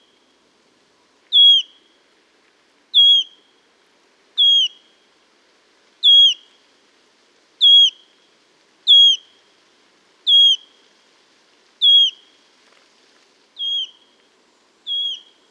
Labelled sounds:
Wood Warbler (Phylloscopus sibilatrix)
- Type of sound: alarm call